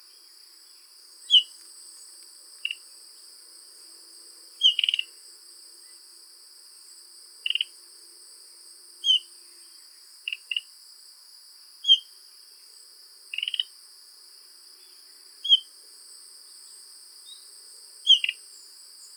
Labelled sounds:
Yellow-rumped Flycatcher (Ficedula zanthopygia)
- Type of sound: call
- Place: Pak Sha O, Sai Kung District, New Territories, Hong Kong, China
- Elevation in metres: 70
- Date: 2021-09-26 09:30
- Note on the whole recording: Migrant in evergreen broadleaf secondary forest. Noise reduction applied and normalised